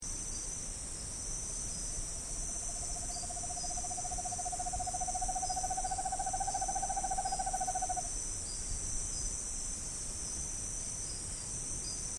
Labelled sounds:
Black-capped Screech Owl (Megascops atricapilla)
- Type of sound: song
- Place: RPPN Chácara Edith, Brusque, Santa Catarina, Brazil
- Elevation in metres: 30
- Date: 2011-12-10 20:35